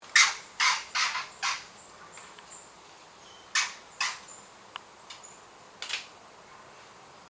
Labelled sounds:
Jamaican Woodpecker (Melanerpes radiolatus)
- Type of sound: call
- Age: adult
- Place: Drapers, Portland Parish, Jamaica
- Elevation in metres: 130
- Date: 2022-12-19 16:00
- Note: about 5m away in hotel gardens